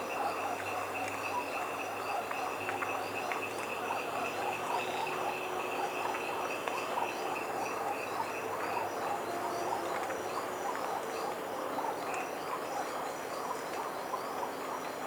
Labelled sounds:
Spot-winged Wood Quail (Odontophorus capueira)